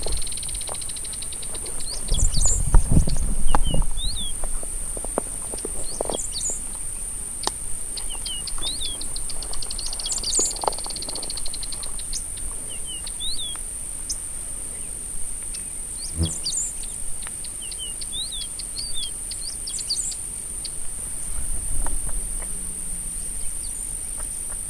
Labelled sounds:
Ibera Seedeater (Sporophila digiacomoi)
- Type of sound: song